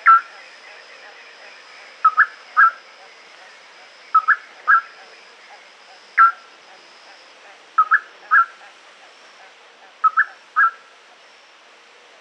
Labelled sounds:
Band-tailed Nighthawk (Nyctiprogne leucopyga)
- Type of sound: song